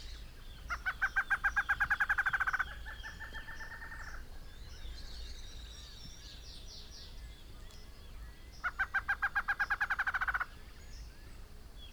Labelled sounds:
Planalto Slaty Antshrike (Thamnophilus pelzelni)
- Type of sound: song
- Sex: male
- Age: adult
- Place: Poções, State of Bahia, Brazil
- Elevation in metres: 950
- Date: 2023-08-29 07:12